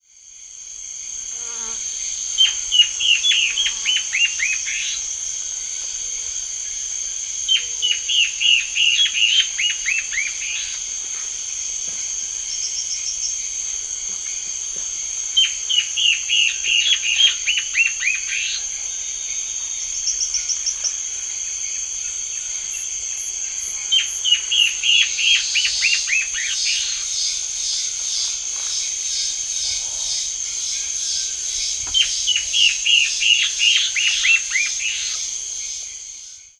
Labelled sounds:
Peruvian Warbling Antbird (Hypocnemis peruviana)
- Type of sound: song
- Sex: female, male
- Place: AM-354, Km 18, Careiro, Amazonas, Brazil
- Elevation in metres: 40
- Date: 2019-03-25 17:30
- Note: Roadside of forest road, the pair kept in low level